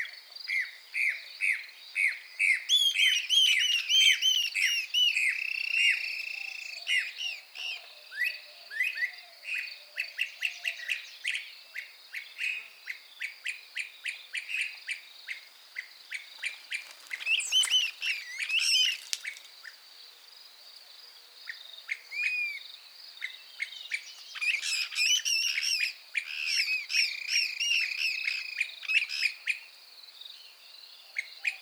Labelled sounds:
Dusky-capped Flycatcher (Myiarchus tuberculifer)
- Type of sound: call